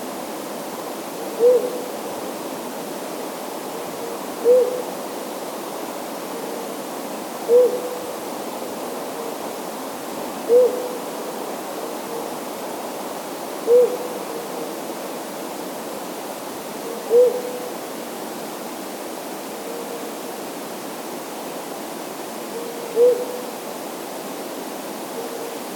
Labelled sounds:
Flammulated Owl (Psiloscops flammeolus)
- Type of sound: call